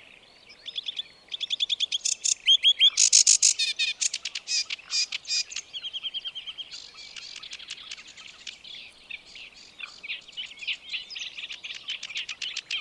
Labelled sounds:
Sedge Warbler (Acrocephalus schoenobaenus)
- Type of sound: song